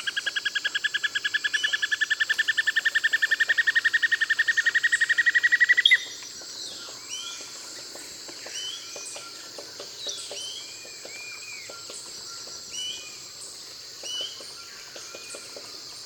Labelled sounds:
Greyish Mourner (Rhytipterna simplex)
- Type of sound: song